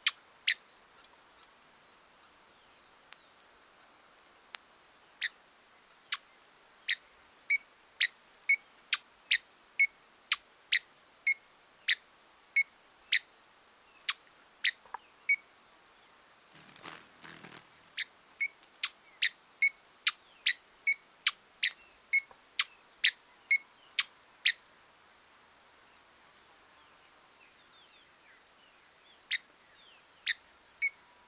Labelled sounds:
Hooded Visorbearer (Augastes lumachella)
- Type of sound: song